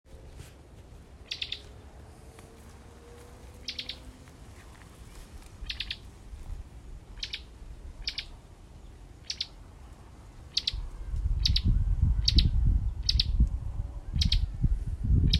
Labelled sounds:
Green-backed Camaroptera (Camaroptera brachyura)
- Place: Mtubatuba (near Saint Lucia), uMkhanyakude District Municipality, KwaZulu-Natal, South Africa
- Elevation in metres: 20
- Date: 2023-12-15 15:30
- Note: Very 'wet' sound, bit like a nightingale